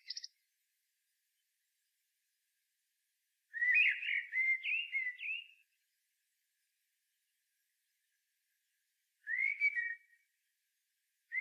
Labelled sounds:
Common Blackbird (Turdus merula)
- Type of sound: song